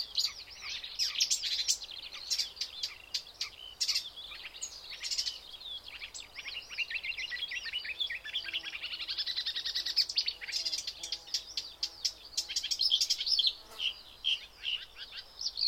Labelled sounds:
Marsh Warbler (Acrocephalus palustris)
- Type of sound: song